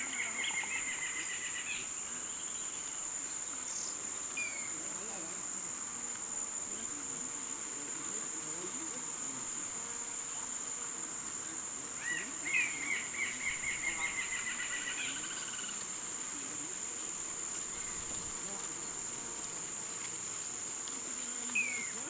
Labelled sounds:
Rufous-winged Antshrike (Thamnophilus torquatus)
- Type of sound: song